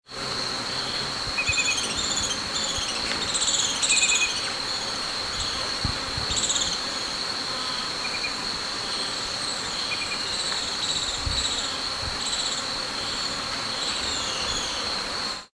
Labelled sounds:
White-booted Racket-tail (Ocreatus underwoodii)
- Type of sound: call
- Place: Bosque Bremen, Quindio, Colombia
- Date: 2010-01-03 10:15